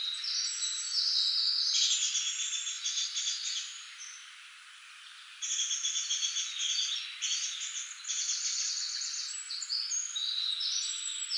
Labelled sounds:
Song Thrush (Turdus philomelos)